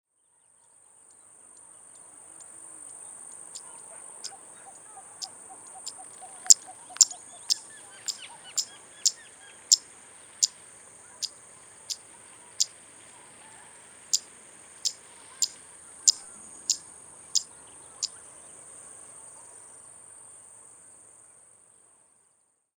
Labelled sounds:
Madagascar Cisticola (Cisticola cherina)
- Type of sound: song
- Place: La Mangrove, Toliara, Madagascar
- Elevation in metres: 0
- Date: 2015-11-07 17:25